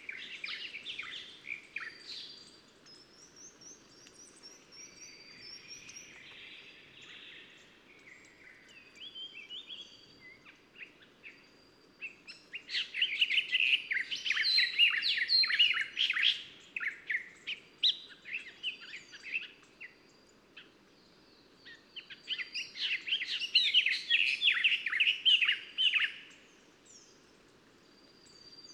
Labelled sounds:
Bronzed Drongo (Dicrurus aeneus)
- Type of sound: song